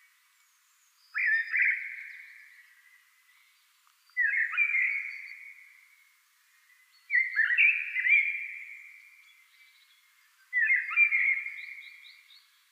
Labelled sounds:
Mistle Thrush (Turdus viscivorus)
- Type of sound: song